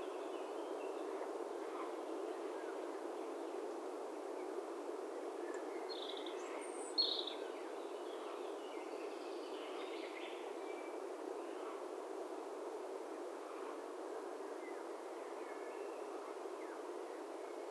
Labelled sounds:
European Robin (Erithacus rubecula)
- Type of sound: song